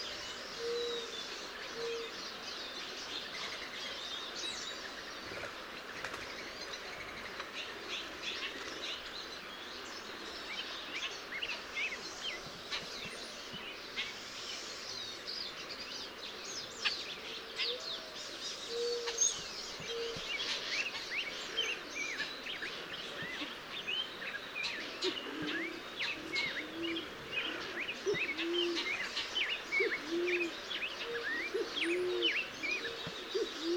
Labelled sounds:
Band-tailed Pigeon (Patagioenas fasciata)